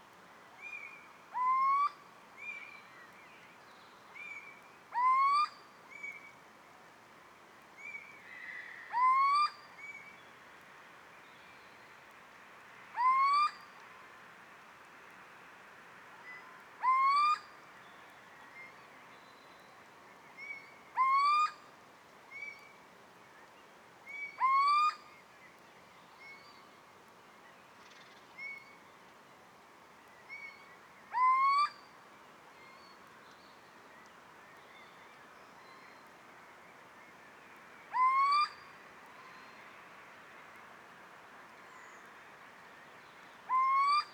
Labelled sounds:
Little Owl (Athene noctua)
- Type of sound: song